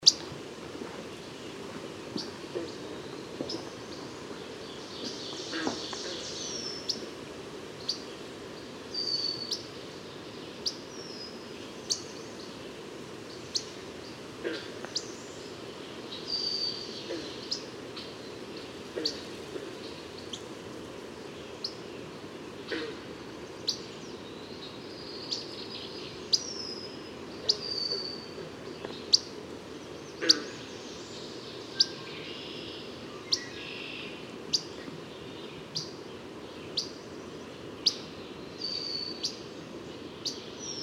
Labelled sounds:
Least Flycatcher (Empidonax minimus)
- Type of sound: call, song
- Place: Caroline (near Brooktondale), Tompkins County, New York, United States
- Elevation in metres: 550
- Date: 2019-06-11 09:39
- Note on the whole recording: Bird Seen